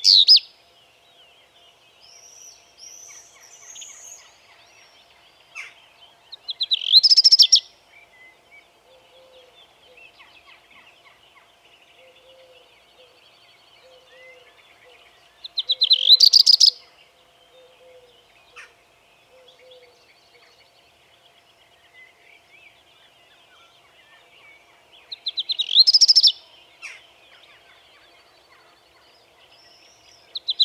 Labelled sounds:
Black Redstart (Phoenicurus ochruros)
- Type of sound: song